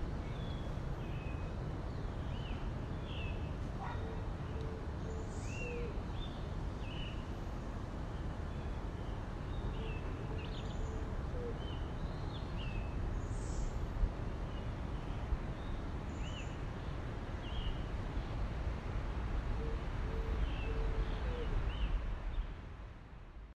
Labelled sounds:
West Peruvian Dove (Zenaida meloda)
- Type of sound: song